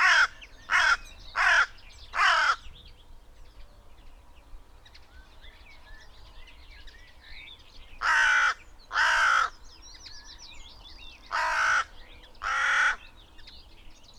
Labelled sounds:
Carrion Crow (Corvus corone)
- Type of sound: call